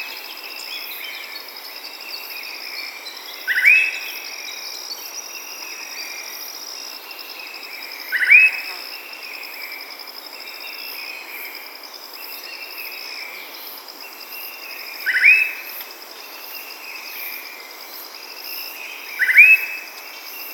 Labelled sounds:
Fülleborn's Boubou (Laniarius fuelleborni)
- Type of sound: song